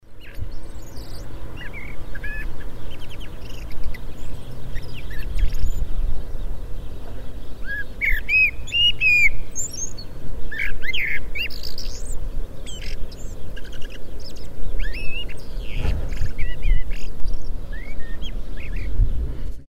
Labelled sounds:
Common Blackbird (Turdus merula)
- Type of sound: song
- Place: Subotica, Severnobački okrug, Vojvodina, Serbia
- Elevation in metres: 110
- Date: 2018-02-11 12:30
- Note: Winter quiet "half-song" with one louder take, recorded in a suburban environment